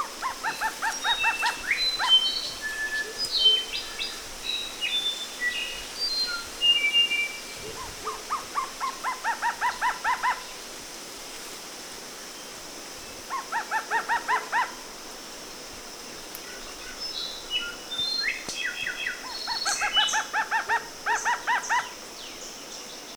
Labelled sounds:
Gartered Trogon (Trogon caligatus)
- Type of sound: song